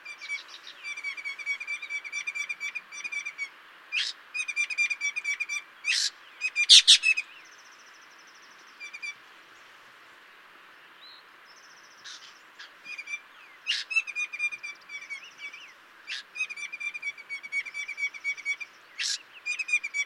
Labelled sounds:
Giant Babax (Pterorhinus waddelli)